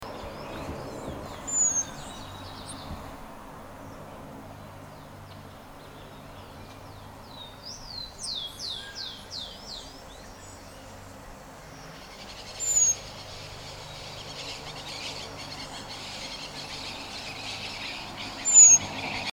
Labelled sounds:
Chestnut-backed Tanager (Stilpnia preciosa)
- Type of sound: call
- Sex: female, male
- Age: adult
- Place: Palmeira, Paraná, Brazil
- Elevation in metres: 900
- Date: 2021-01-08 07:30